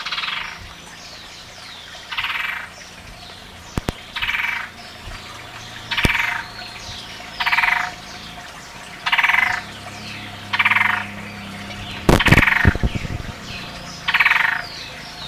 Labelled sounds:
Slaty Spinetail (Synallaxis brachyura)
- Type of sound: song